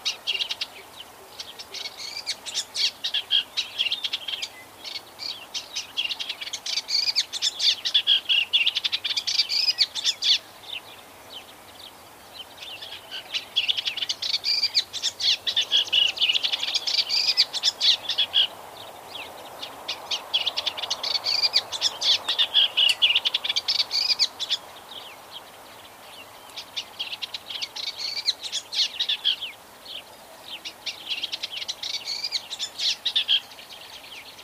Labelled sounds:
Eastern Olivaceous Warbler (Iduna pallida)
- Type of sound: song